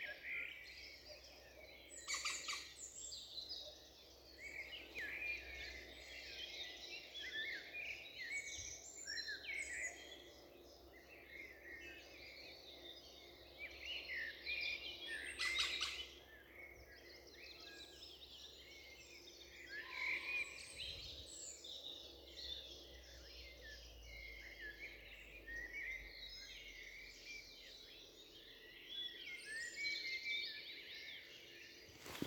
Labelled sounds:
European Green Woodpecker (Picus viridis)